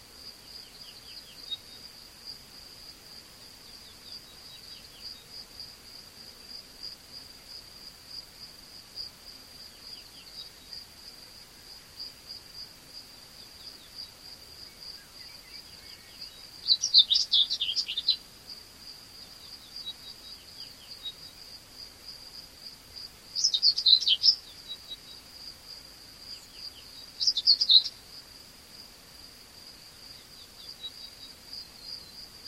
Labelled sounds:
Common Whitethroat (Curruca communis)
- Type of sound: song